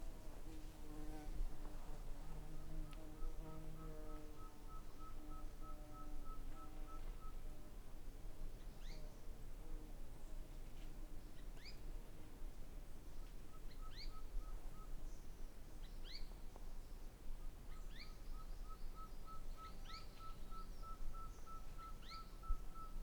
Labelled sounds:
Andean Pygmy Owl (Glaucidium jardinii)
- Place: Villamaría, Caldas, Colombia
- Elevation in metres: 2800
- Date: 2021-01-15 07:00